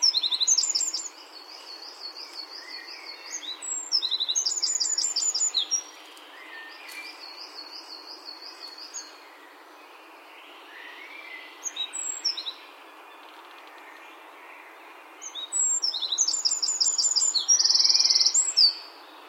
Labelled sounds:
Eurasian Wren (Troglodytes troglodytes)
- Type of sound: song